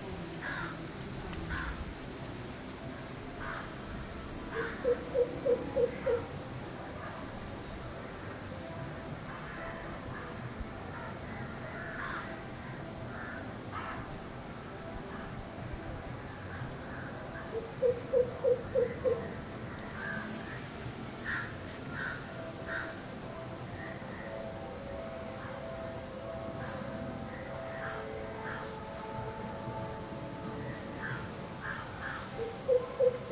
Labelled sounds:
Greater Coucal (Centropus sinensis)
- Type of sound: call